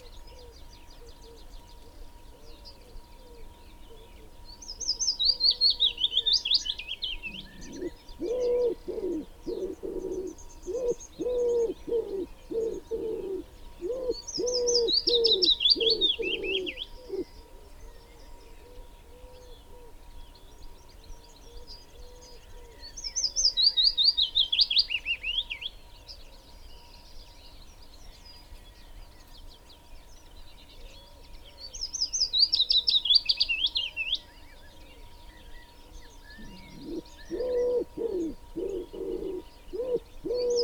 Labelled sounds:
Willow Warbler (Phylloscopus trochilus)
- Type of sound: song